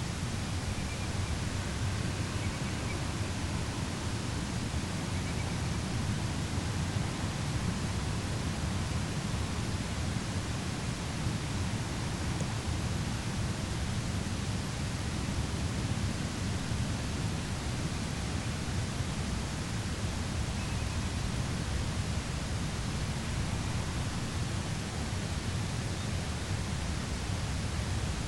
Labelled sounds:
Eurasian Whimbrel (Numenius phaeopus)
- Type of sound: nocturnal flight call